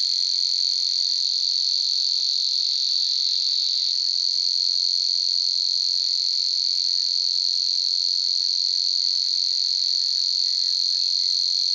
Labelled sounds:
Savi's Warbler (Locustella luscinioides)